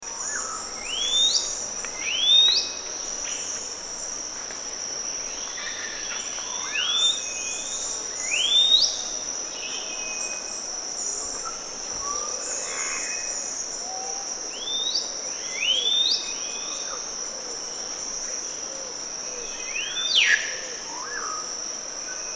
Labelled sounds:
Steel-blue Flycatcher (Myiagra ferrocyanea)
- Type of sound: call
- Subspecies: ferrocyanea
- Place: Mt Austen, Guadalcanal, Solomon Islands
- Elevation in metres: 380
- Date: 2015-09-20 07:29